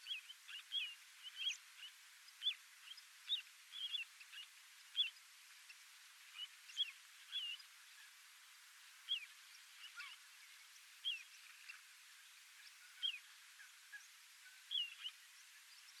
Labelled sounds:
Little Ringed Plover (Charadrius dubius)
- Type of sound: flight call
- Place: Réthoville, Manche, Normandie, France
- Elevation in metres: 0
- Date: 2019-03-25 18:30